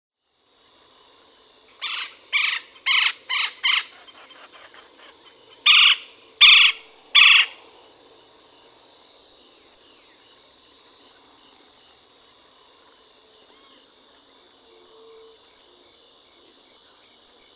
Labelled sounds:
Golden-fronted Woodpecker (Melanerpes aurifrons)
- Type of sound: call
- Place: Bentsen-Rio Grande SP, Texas, United States
- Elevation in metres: 40
- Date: 2015-05-12 20:18
- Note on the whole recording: at least three around me, getting dark